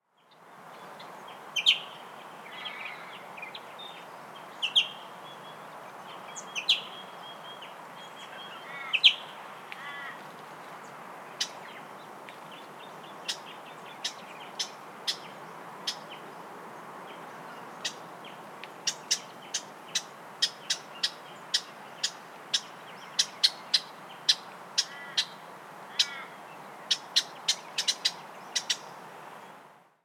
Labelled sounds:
New Holland Honeyeater (Phylidonyris novaehollandiae)
- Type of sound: call
- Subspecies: longirostris
- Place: Arpenteur Nature Reserve, Cheynes Beach, Western Australia, Australia
- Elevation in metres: 30
- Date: 2017-07-27 08:00